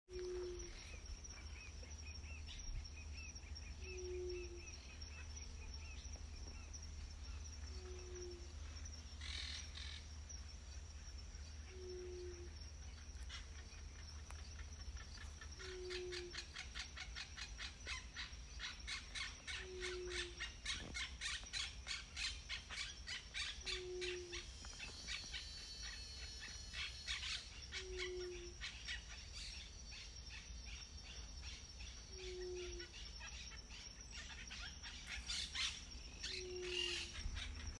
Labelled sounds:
Grey-fronted Dove (Leptotila rufaxilla)
- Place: Martín García Island, La Plata, Buenos Aires Province, Argentina
- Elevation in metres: 10
- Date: 2024-03-24 11:36